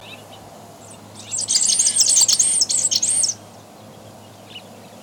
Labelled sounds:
Bridled Sparrow (Peucaea mystacalis)
- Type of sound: call, excited calls
- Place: Yagul, Oaxaca 1500 -, Mexico
- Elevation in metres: 1600
- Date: 2001-03-21 06:30